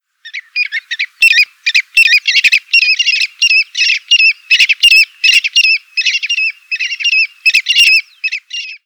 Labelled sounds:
Orange River Francolin (Scleroptila gutturalis)
- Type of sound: call
- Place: Klerksdorp, Southern DC, North West, South Africa
- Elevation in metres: 1500
- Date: 2019-09-14 10:00
- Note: Calling from side of road